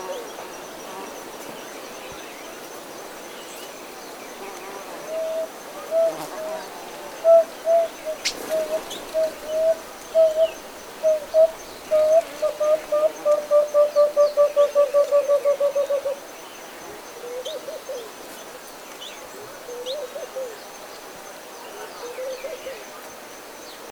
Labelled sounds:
Emerald-spotted Wood Dove (Turtur chalcospilos)
- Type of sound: song